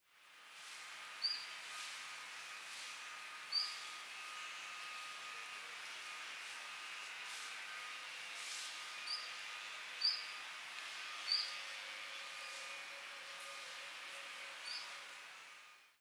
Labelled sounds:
Common Chiffchaff (Phylloscopus collybita)
- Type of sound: call
- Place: Tehran, Tehran, Tehran Province, Iran
- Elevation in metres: 1200
- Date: 2019-11-16 12:00
- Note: High-pass filtered (3000Hz, 12dB)